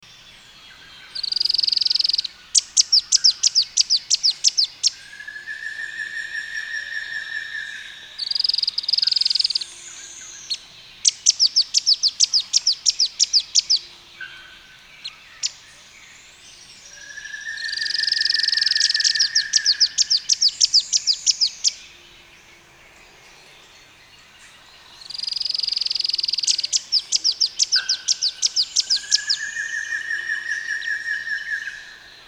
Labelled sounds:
Streak-capped Antwren (Terenura maculata)
- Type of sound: song
- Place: Intervales State Park, Sao Paolo, Brazil
- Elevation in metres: 850
- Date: 2014-09-30 06:50
- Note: song duet from a pair of birds in response to playback, with the male giving the rapid trill and the female giving the slower chipper. Both birds were moving high through tall, dense humid forest